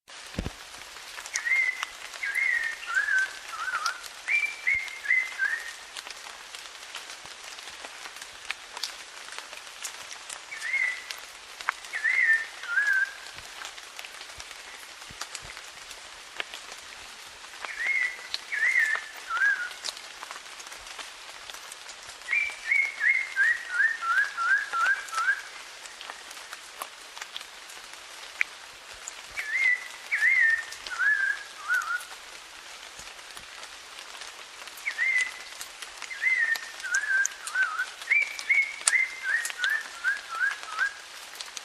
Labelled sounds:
Chestnut-hooded Laughingthrush (Pterorhinus treacheri)
- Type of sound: song
- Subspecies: treacheri
- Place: Silau Silau trail, Mount Kinabalu, Sabah, Borneo, Malaysia
- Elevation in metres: 1600
- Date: 2010-03-20
- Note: Raining